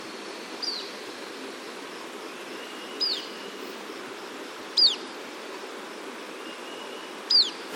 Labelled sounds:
Cherry-throated Tanager (Nemosia rourei)
- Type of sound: call
- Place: Mata dos Caetés, Vargem Alta, Espírito Santo, Brazil
- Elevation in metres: 1200
- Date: 2017-03-22 07:30